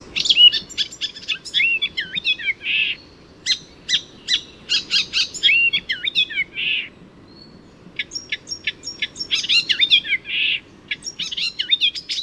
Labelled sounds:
Icterine Warbler (Hippolais icterina)
- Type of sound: song
- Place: Orașul Babadag, Județul Tulcea, Romania
- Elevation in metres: 110
- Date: 2014-05-05 13:30